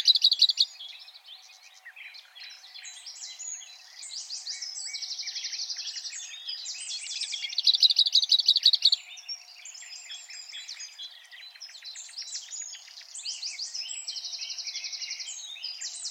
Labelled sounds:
Lesser Whitethroat (Curruca curruca)
- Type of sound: song